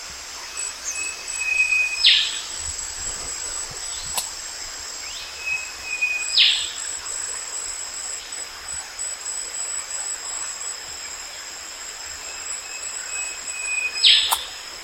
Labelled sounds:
Drab Whistler (Pachycephala griseonota)
- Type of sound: song
- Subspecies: cinerascens
- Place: Weda, Central Halmahera, North Maluku, Indonesia
- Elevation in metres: 200
- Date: 2013-09-16 11:00